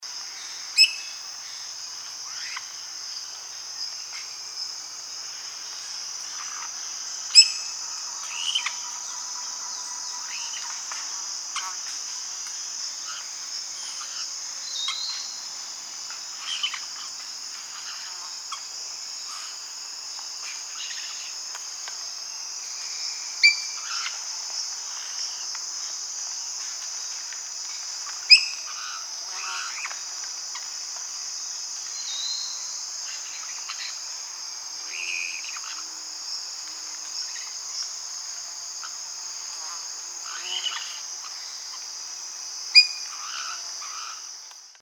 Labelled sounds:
White-bellied Parrot (Pionites leucogaster)
- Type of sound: call
- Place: Serra dos Carajás. Rio Parauapebas, Brazil
- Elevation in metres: 1700
- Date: 2002-02-04 07:14